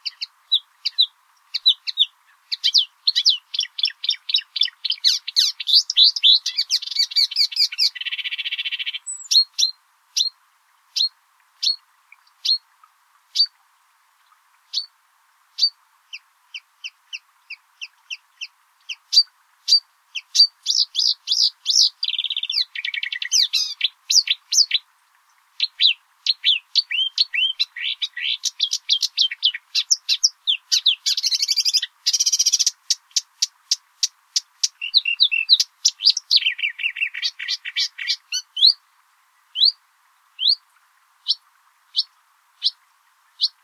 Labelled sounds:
Marsh Warbler (Acrocephalus palustris)
- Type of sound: song